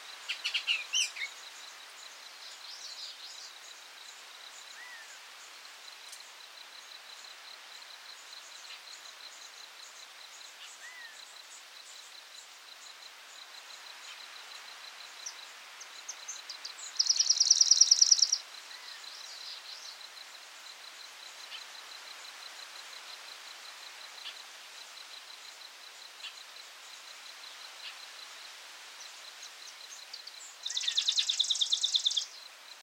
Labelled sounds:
Swamp Sparrow (Melospiza georgiana)
- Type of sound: song